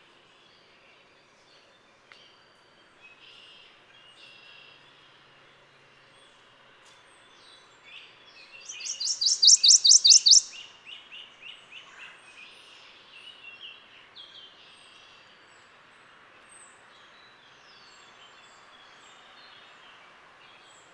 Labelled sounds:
Prothonotary Warbler (Protonotaria citrea)